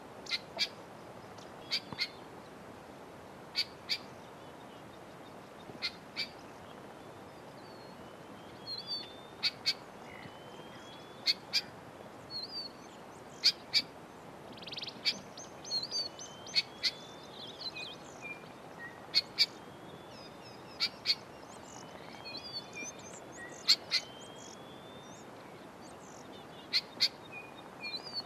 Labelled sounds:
Familiar Chat (Oenanthe familiaris)
- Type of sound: song
- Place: Grahamstown, Western District, Eastern Cape, South Africa
- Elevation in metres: 500
- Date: 2019-04-28 12:30
- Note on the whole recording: Bird seen calling from a small tree near the roadside in autumn